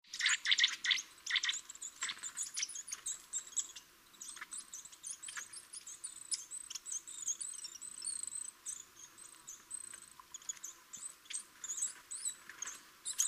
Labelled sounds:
Eurasian Nuthatch (Sitta europaea)
- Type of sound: call
- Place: Tivedens National Park, Västergötland, Sweden
- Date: 2008-08-30